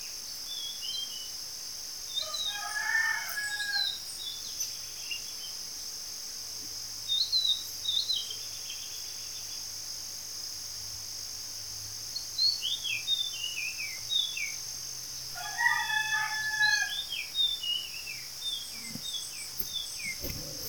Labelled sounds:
Philippine Magpie-Robin (Copsychus mindanensis)
- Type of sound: song